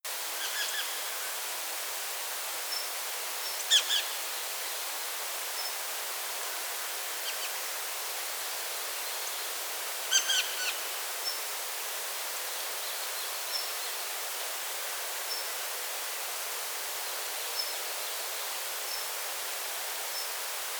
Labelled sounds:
Dusky Thrush (Turdus eunomus)
- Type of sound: call
- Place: Baikal Ringing Station, Tankhoy, Irkutsk, Russian Federation
- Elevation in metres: 440
- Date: 2018-05-15 08:35